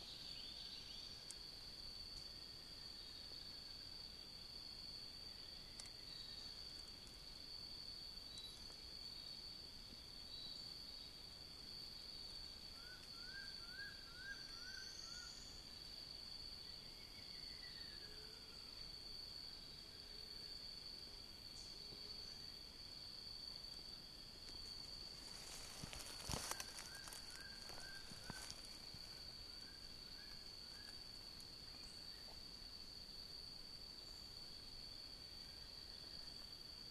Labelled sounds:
Fasciated Antshrike (Cymbilaimus lineatus)
- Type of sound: song